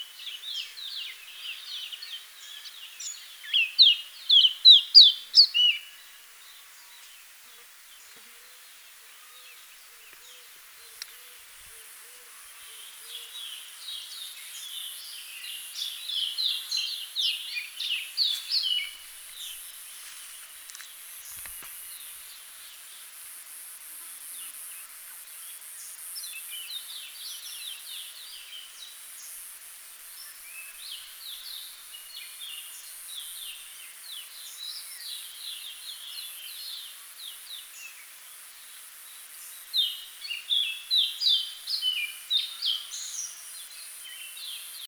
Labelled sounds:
Yellow-throated White-eye (Zosterops metcalfii)
- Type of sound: call